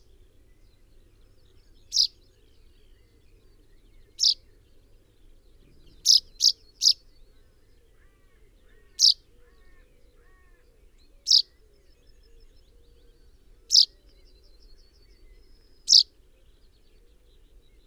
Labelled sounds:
Common Chaffinch (Fringilla coelebs)